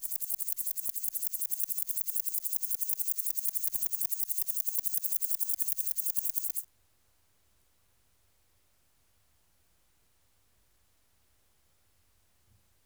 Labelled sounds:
Chorthippus apricarius
- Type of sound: courtship song